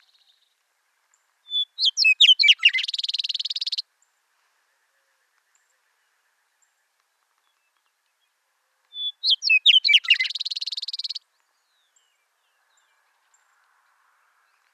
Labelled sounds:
Western Meadowlark (Sturnella neglecta)